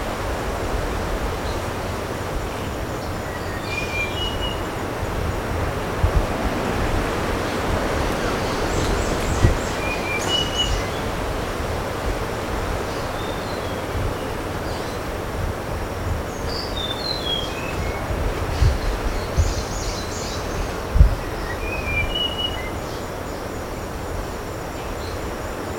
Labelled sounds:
Mangrove Blue Flycatcher (Cyornis rufigastra)
- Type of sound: song